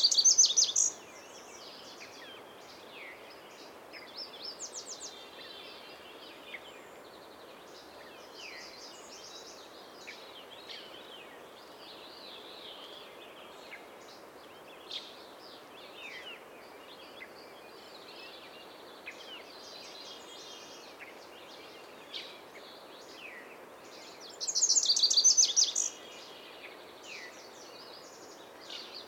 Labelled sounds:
Lazuli Bunting (Passerina amoena)
- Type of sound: song